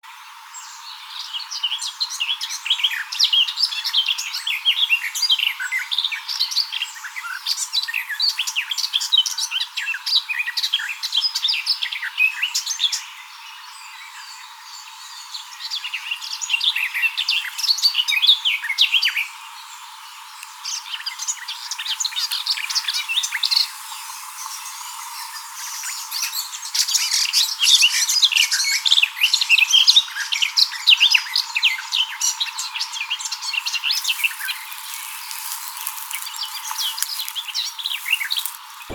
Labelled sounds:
Barred Warbler (Curruca nisoria)
- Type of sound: song
- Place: Novocheboksarsk, gorod Novocheboksarsk, Chuvashia, Russian Federation
- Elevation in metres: 80
- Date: 2014-05-27 10:00